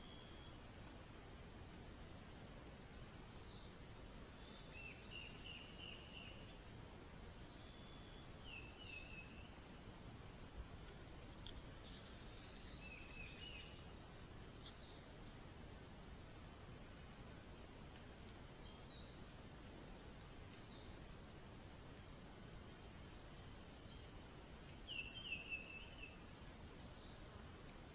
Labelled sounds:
White-bellied Parrot (Pionites leucogaster)
- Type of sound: song
- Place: Guajará, Amazonas - Campinarana - White sand vegetation, Brazil
- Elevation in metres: 200
- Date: 2012-06-18 08:45